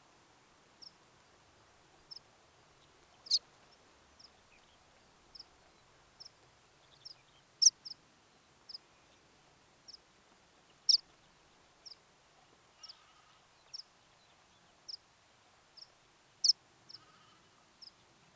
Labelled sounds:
Meadow Pipit (Anthus pratensis)
- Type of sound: call